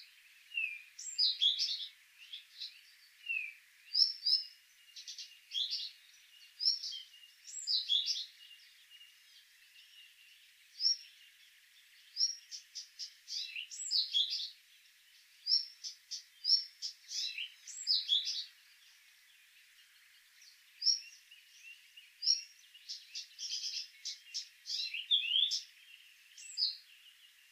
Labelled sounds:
Blyth's Reed Warbler (Acrocephalus dumetorum)
- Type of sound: song